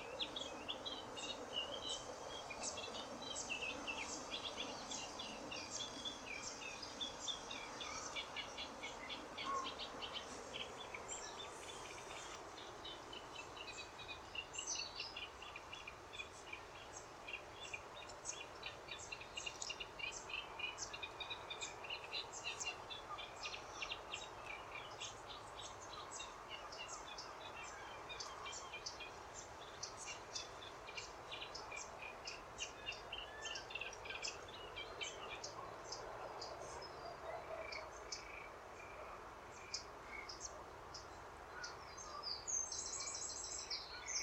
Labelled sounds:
Eurasian Reed Warbler (Acrocephalus scirpaceus)
- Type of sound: song